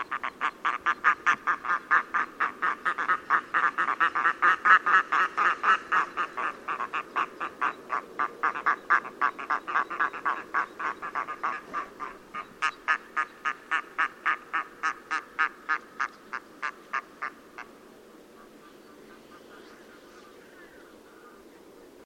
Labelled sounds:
Red-throated Loon (Gavia stellata)
- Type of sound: flight call